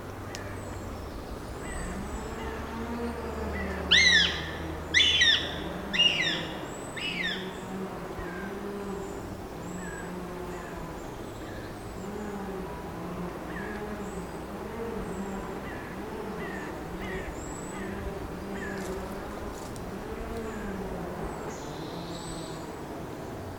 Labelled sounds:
Northern Goshawk (Accipiter gentilis)